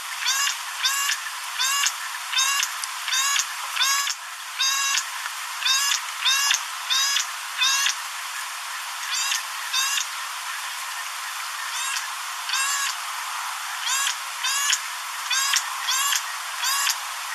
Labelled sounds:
Green-backed Camaroptera (Camaroptera brachyura)
- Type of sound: call
- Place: Port Alfred, Eastern Cape, South Africa
- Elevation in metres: 0
- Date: 2015-11-18 12:36